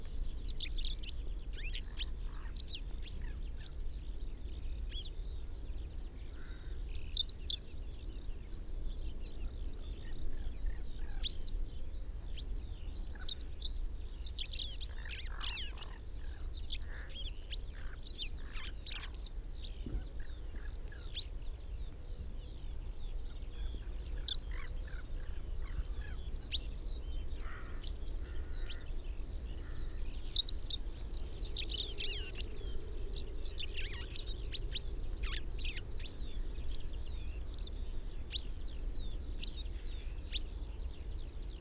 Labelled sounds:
Western Yellow Wagtail (Motacilla flava)
- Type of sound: call, flight call, song
- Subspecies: flavissima
- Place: Ryedale District (near West Heslerton), North Yorkshire, England, United Kingdom
- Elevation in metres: 160
- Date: 2018-05-09 07:13